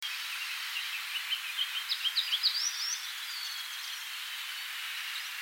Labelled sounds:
Ruby-crowned Kinglet (Corthylio calendula)
- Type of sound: song
- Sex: male
- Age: adult
- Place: 2310 North Wygant Street, North Portland, Multnomah County, Oregon, United States
- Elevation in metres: 60
- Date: 2019-03-30 10:01